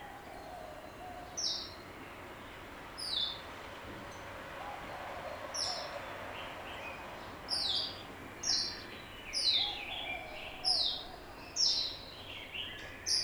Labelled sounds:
Chestnut-flanked White-eye (Zosterops erythropleurus)
- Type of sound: call